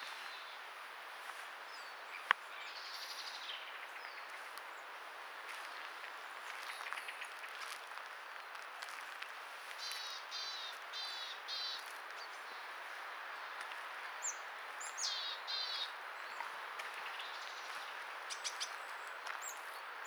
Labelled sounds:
Willow Tit (Poecile montanus)
- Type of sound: call
- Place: Hel, Powiat pucki, pomorskie, Poland
- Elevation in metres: 10
- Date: 2023-04-15 08:30